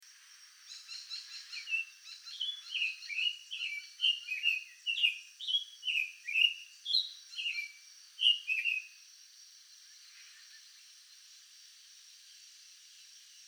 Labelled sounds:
Summer Tanager (Piranga rubra)
- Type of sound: song
- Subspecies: cooperi
- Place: San Bernardino National Wildlife Refuge, Cochise County, Arizona, United States
- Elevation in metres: 1100
- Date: 2020-07-15 09:17